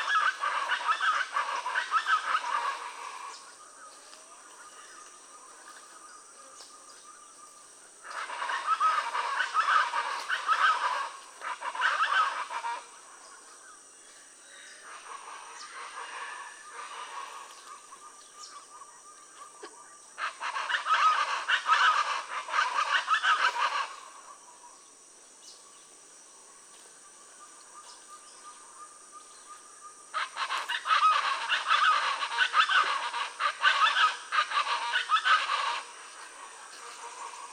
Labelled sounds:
Plain Chachalaca (Ortalis vetula)
- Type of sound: song